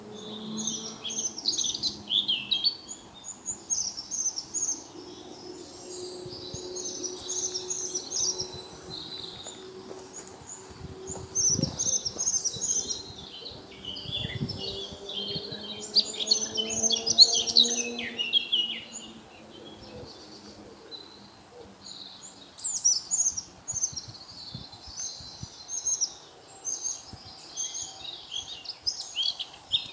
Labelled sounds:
European Crested Tit (Lophophanes cristatus)
- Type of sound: call
- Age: adult
- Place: Vordenstein (near Schoten), Antwerpen, Vlaams Gewest, Belgium
- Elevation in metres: 10
- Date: 2019-04-07
- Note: Normalised at -3dB, Highpass filter (250Hz) applied